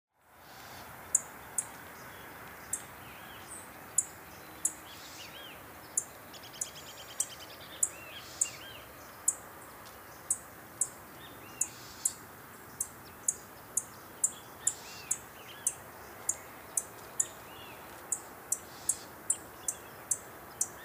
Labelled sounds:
Olive Sparrow (Arremonops rufivirgatus)
- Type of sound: call
- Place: Santa Ana National Wildlife Refuge, Texas, United States
- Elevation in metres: 30
- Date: 2016-12-21 08:16